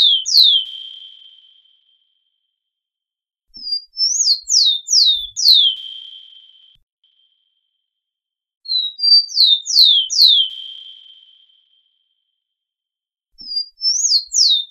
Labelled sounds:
Rufous-collared Sparrow (Zonotrichia capensis)